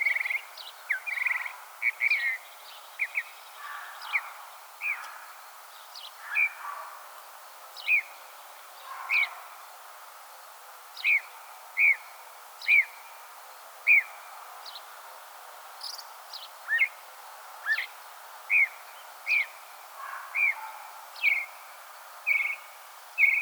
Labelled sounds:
Northern Mockingbird (Mimus polyglottos)
- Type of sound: song